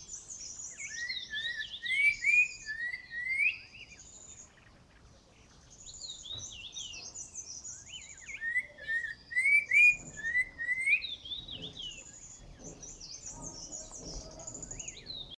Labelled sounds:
Red-faced Liocichla (Liocichla phoenicea)
- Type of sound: song